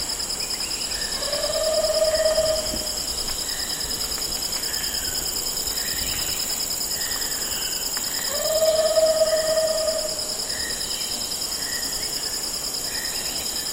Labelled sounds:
Golden-whiskered Barbet (Psilopogon chrysopogon)
- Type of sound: call
- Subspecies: chrysopsis
- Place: Paya Maga, Sarawak, Borneo, Malaysia
- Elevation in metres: 1200
- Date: 2014-11-02 09:00